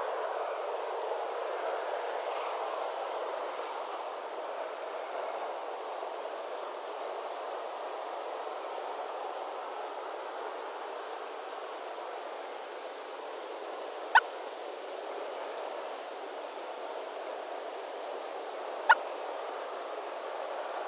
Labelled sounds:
White-tailed Ptarmigan (Lagopus leucura)
- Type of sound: song